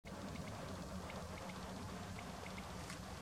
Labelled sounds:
Common Quail (Coturnix coturnix)
- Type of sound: song
- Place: Gmina Nakło nad Notecią (near Nakło nad Notecią), nakielski, kujawsko-pomorskie, Poland
- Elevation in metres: 100
- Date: 2016-05-09 19:00